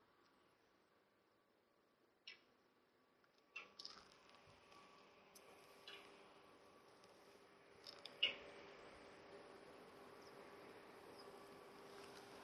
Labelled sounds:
Indian Roller (Coracias benghalensis)
- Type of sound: call
- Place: Bhusawal, Jalgaon, Maharashtra, India
- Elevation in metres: 220
- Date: 2016-12-05